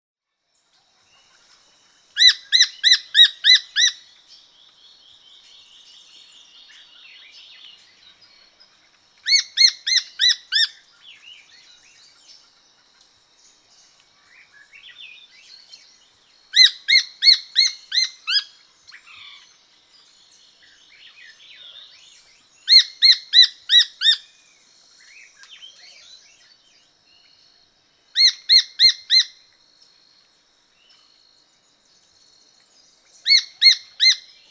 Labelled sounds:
Black-billed Treehunter (Thripadectes melanorhynchus)
- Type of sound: Song
- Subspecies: melanorhynchus
- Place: Wildsumaco, 5km NW Guagua Sumaco, Napo, Ecuador
- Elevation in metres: 1450
- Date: 2011-02-19 6:55
- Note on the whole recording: Natural vocalization. Nest nearby